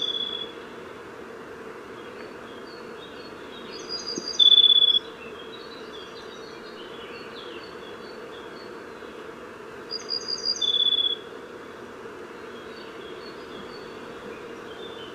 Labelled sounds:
Ortolan Bunting (Emberiza hortulana)
- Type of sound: song